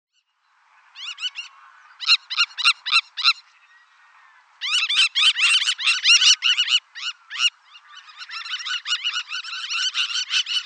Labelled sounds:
Spot-breasted Lapwing (Vanellus melanocephalus)
- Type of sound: call
- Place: Dinsho wetlands, Ethiopia
- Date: 2015-12-09 13:00